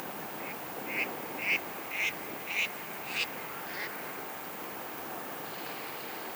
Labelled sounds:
Mallard (Anas platyrhynchos)
- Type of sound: flight call, nocturnal flight call
- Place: Gif-sur-Yvette, Essonne, Île-de-France, France
- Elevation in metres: 70
- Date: 2020-03-01 19:30